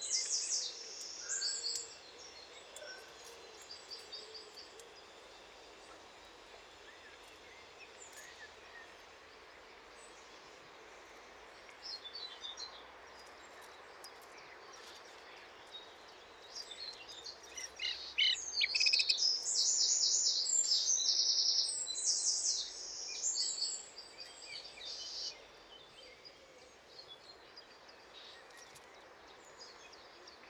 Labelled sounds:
Marsh Warbler (Acrocephalus palustris)